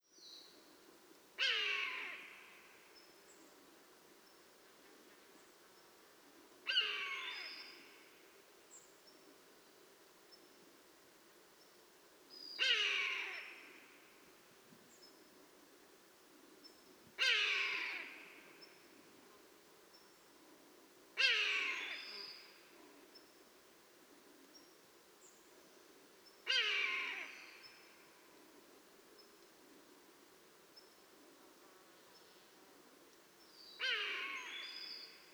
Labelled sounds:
Common Buzzard (Buteo buteo)
- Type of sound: alarm call
- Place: Bäcksjön, Umeå, Västerbottens län, Sweden
- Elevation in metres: 70
- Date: 2018-07-20 21:00